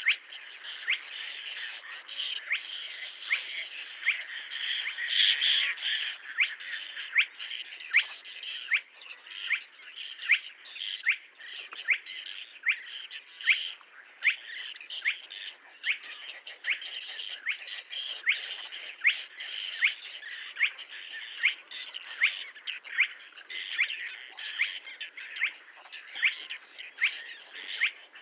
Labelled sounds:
Spotted Crake (Porzana porzana)
- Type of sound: song